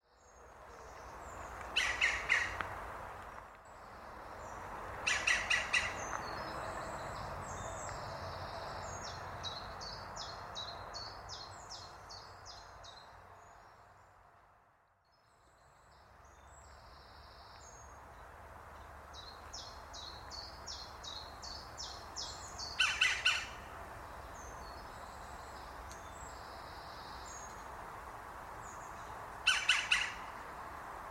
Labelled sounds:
European Green Woodpecker (Picus viridis)
- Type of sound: alarm call, call
- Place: Genneper Parken, Eindhoven, Noord-Brabant, Netherlands
- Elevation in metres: 20
- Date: 2020-07-13 10:06